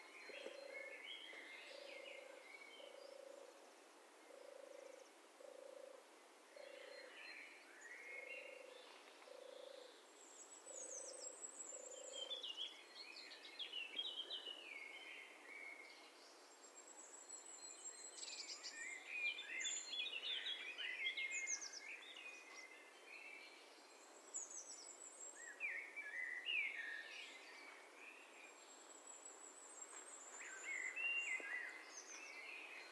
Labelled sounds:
European Turtle Dove (Streptopelia turtur)
- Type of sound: song
- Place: Saint-Georges-d'Oléron, Charente-Maritime, Aquitaine Limousin Poitou-Charentes, France
- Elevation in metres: 0
- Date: 2021-06-02 10:00